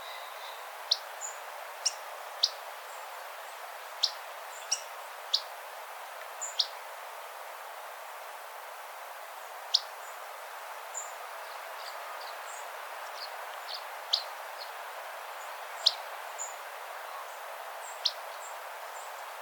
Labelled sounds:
American Grey Flycatcher (Empidonax wrightii)
- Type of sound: call
- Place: Yolo Bypass Wildlife Area, Yolo County, CA, United States
- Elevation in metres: 0
- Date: 2020-04-18 08:30